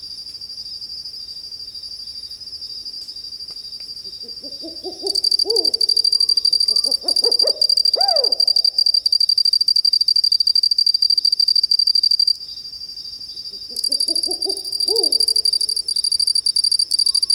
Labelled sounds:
Black-banded Owl (Strix huhula)
- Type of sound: song